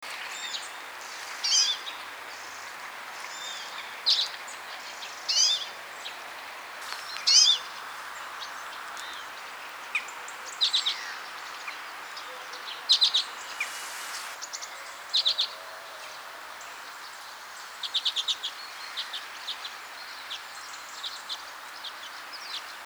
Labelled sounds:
Common Redpoll (Acanthis flammea)
- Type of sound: call, flight call
- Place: Szczecin, Western Pomerania, Poland
- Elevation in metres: 60
- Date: 2018-12-07 10:00